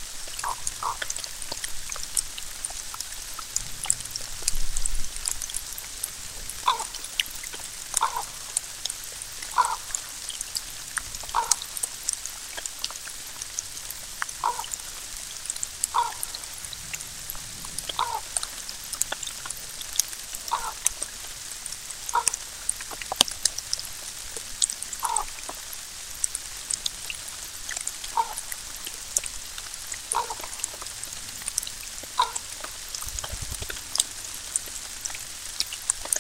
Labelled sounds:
Northern Raven (Corvus corax)
- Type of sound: call